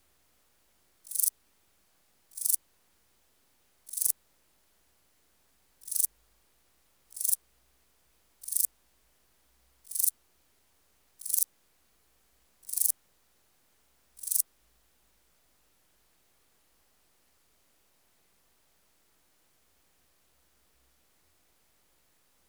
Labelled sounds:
Common Straw Grasshopper (Euchorthippus declivus)
- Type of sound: calling song